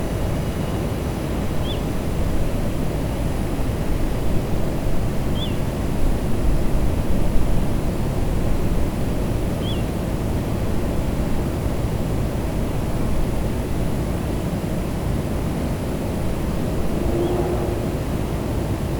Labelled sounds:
Little Ringed Plover (Charadrius dubius)
- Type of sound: flight call
- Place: Amersfoort, Amersfoort, Utrecht, Netherlands
- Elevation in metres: 10
- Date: 2019-06-19 00:20